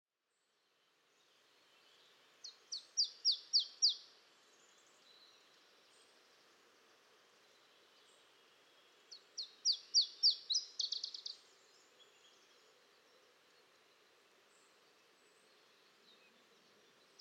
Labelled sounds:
Iberian Chiffchaff (Phylloscopus ibericus)
- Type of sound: song
- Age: adult
- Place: Ultzamaldea (near Lizaso), Navarre, Navarre, Spain
- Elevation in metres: 550
- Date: 2022-04-16 10:30